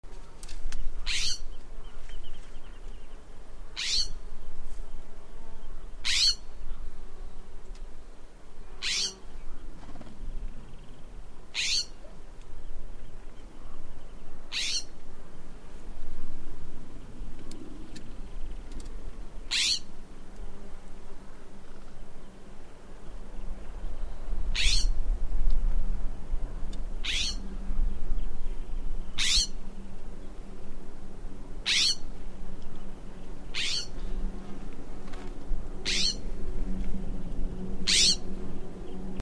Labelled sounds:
California Scrub Jay (Aphelocoma californica)
- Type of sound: call
- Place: San Pedro Valley Park, Pacifica, San Mateo Cty, California, United States
- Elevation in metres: 300
- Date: 2012-06-25 13:11